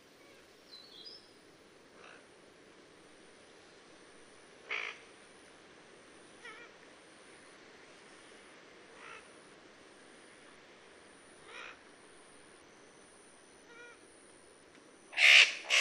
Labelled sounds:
Masked Shining Parrot (Prosopeia personata)
- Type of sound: call